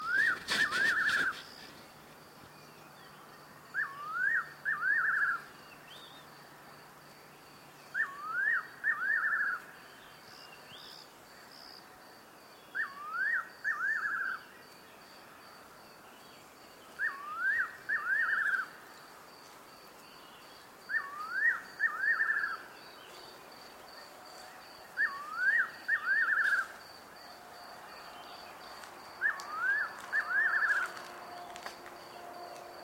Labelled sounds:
Fiery-necked Nightjar (Caprimulgus pectoralis)
- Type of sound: call
- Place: Greater Plettenberg Bay (near Plettenberg Bay), South Cape DC, Western Cape, South Africa
- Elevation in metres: 10
- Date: 2017-10-12 19:00
- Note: Bird calling in riverine bush after sunset